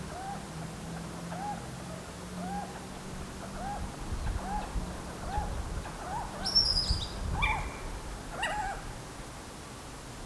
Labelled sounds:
Little Owl (Athene noctua)
- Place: Leno, Provincia di Brescia, Lombardia, Italy
- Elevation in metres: 70
- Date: 2022-04-14 23:30